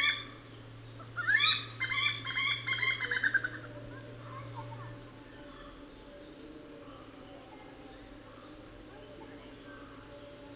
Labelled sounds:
Malabar Grey Hornbill (Ocyceros griseus)
- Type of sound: call